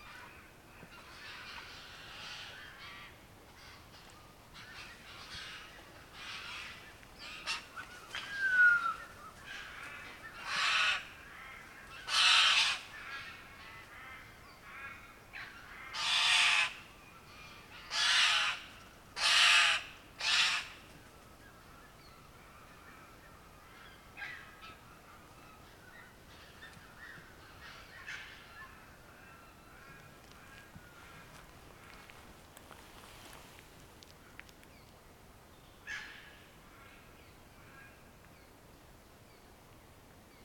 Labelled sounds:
White-winged Chough (Corcorax melanorhamphos)